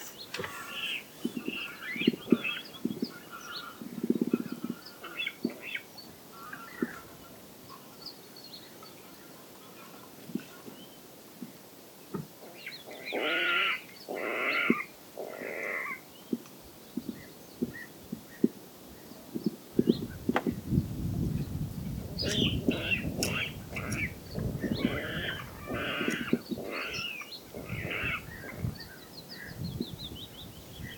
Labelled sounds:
Water Rail (Rallus aquaticus)
- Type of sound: call